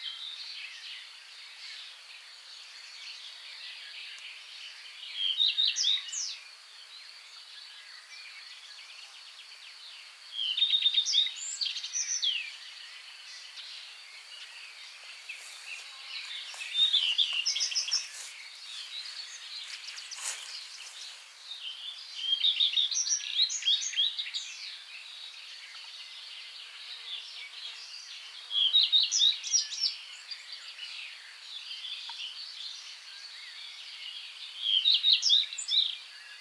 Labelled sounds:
Common Redstart (Phoenicurus phoenicurus)
- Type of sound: song